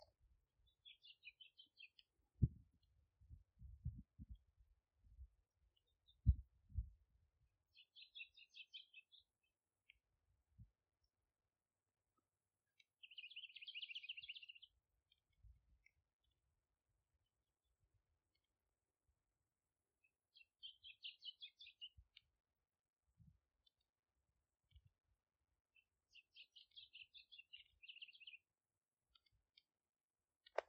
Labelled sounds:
Canyon Towhee (Melozone fusca)
- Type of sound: song
- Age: adult
- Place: Hackberry, Mohave County, Arizona, United States
- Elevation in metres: 1800
- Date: 2021-04-02 05:30